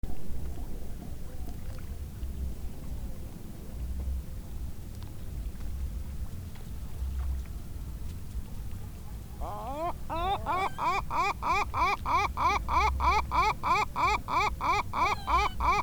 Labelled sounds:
Yellow-footed Gull (Larus livens)
- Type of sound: call
- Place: Lighthouse Peninsula, Bahia de los Angeles, BCN, Mexico
- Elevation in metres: 0
- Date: 2011-08-17 16:00